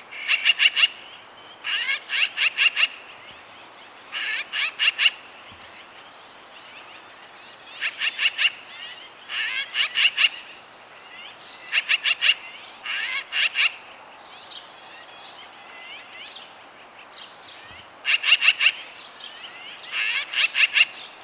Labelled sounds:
Black-billed Magpie (Pica hudsonia)